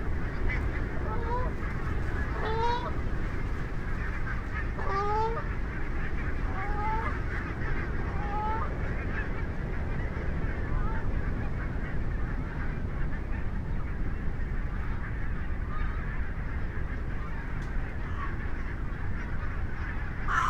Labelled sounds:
Barnacle Goose (Branta leucopsis)